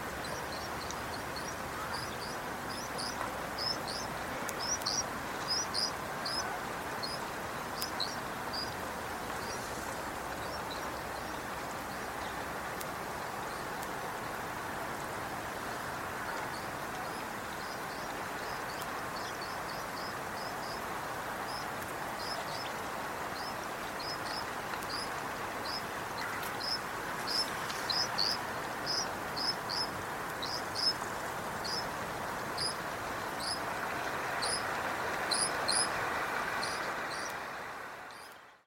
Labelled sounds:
Sandwich Tern (Thalasseus sandvicensis)
- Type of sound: flight call